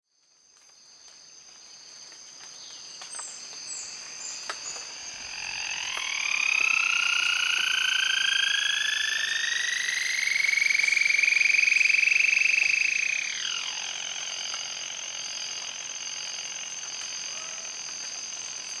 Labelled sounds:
Cinnamon-rumped Foliage-gleaner (Philydor pyrrhodes)
- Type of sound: song
- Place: French Guiana Régina, French Guiana
- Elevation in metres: 60
- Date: 2010-09-14